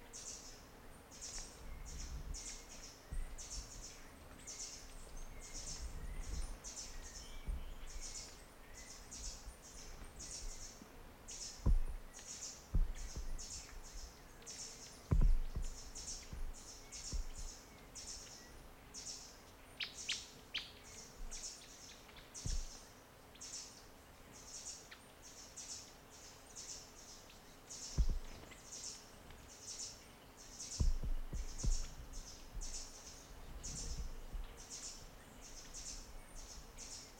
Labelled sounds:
Lesser Violetear (Colibri cyanotus)
- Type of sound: song